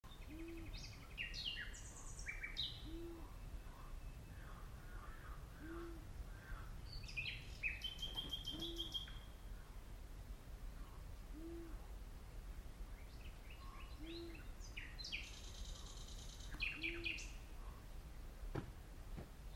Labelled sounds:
Long-eared Owl (Asio otus)
- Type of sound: call
- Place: Eğirdir, Eğirdir, Isparta, Turkey
- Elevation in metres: 900
- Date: 2018-04-12 02:30
- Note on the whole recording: I came across this sound during the recording of Luscinia megarhynchos night song. Then I saw the the bird (Asio otus) next morning in the field. Basically I used a handy recorder covered by deadcat for the recordings. The recording area near the Lake Eğirdir and covered with bushes and trees